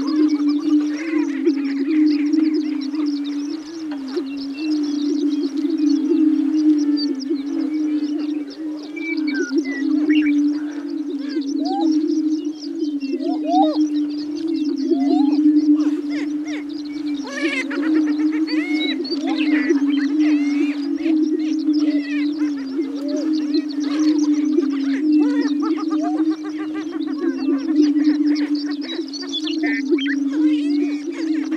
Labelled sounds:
Greater Prairie Chicken (Tympanuchus cupido)
- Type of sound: call